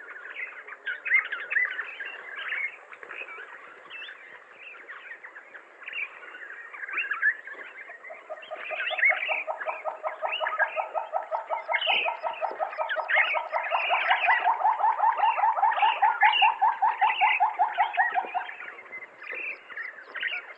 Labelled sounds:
Southern Yellow-billed Hornbill (Tockus leucomelas)
- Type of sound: song